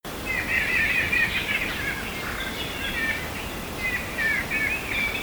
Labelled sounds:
Tanzanian Illadopsis (Illadopsis distans)
- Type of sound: call
- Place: Ndundulu, Udzungwa Mts, Iringa Region, Tanzania
- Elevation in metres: 1720
- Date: 1991-08-05 06:56
- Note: Pale-breasted Illadopsis s.l. a complex of several species - song and call not resembling those from west Africa – much closer to the mountain illadopsis call, but dna wise like the complex (of again several species) in east Africa - more recordings are required from all populations even from Zanzibar - if population is extirpated. Here we hear call from small (family) group